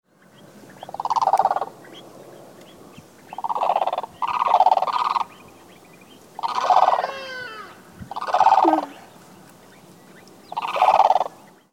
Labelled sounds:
Blue Crane (Grus paradisea)
- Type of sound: call
- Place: Kolskoot Farm, Morreesburg, Western Cape, South Africa
- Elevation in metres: 100
- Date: 2017-06-15 16:00
- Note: Three birds in a ploughed wheat field. My son is commenting also